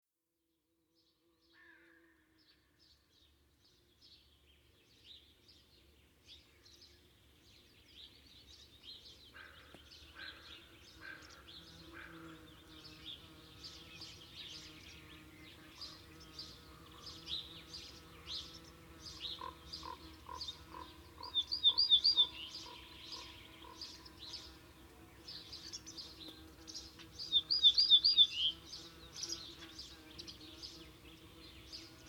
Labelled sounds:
Ortolan Bunting (Emberiza hortulana)
- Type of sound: song
- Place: Vehmaa, Vakka-Suomi, Finland
- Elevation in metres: 30
- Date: 2007-06-29 06:00